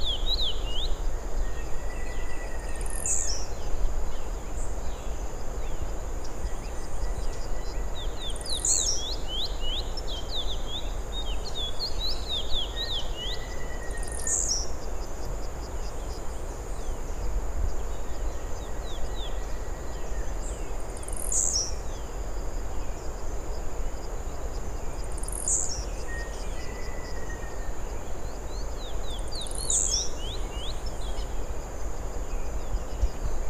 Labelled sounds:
Chestnut-bellied Seed Finch (Sporophila angolensis)
- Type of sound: song